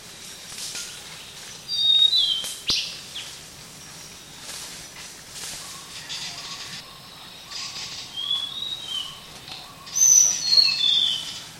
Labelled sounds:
Grey-chested Jungle Flycatcher (Cyornis umbratilis)
- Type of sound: song
- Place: Way Kambas NP, Lampung, Sumatra, Indonesia
- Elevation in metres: 30
- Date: 2016-09-01 08:00